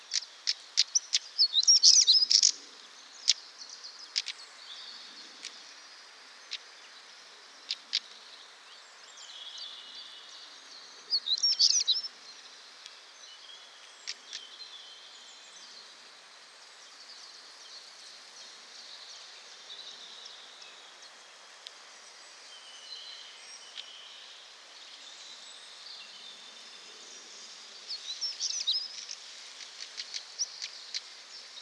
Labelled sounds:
European Stonechat (Saxicola rubicola)
- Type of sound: song
- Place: Moisson, Yvelines, Île-de-France, France
- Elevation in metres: 30
- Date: 2020-03-14 07:30